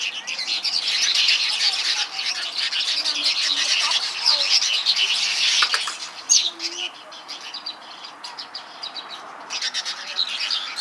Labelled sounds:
Preuss's Cliff Swallow (Petrochelidon preussi)
- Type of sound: call